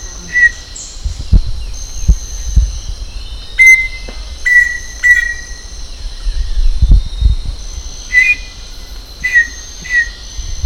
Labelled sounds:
Black-faced Antthrush (Formicarius analis)
- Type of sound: song